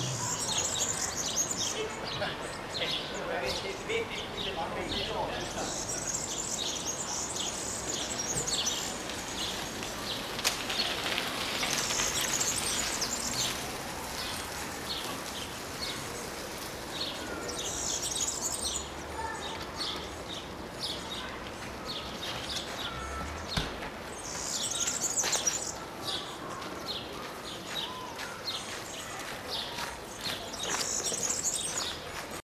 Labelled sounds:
European Serin (Serinus serinus)
- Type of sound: song